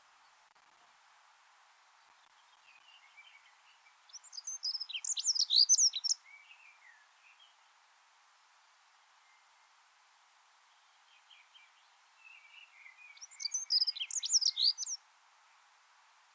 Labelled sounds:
Dunnock (Prunella modularis)
- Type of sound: song